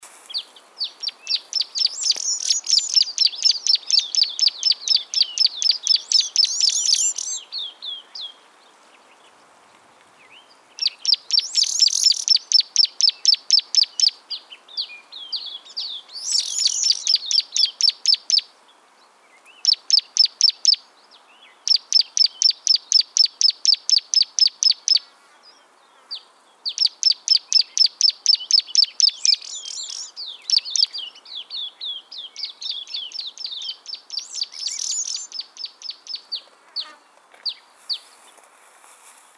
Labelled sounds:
Karoo Prinia (Prinia maculosa)
- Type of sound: song
- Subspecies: maculosa
- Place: Kwaa ttu camp, Swartland Local Municipality, West Coast DC, Western Cape, South Africa
- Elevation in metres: 80
- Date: 2019-10-20 12:04